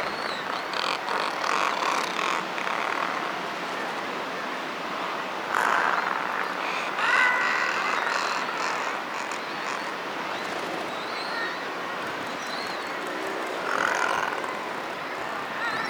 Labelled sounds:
Razorbill (Alca torda)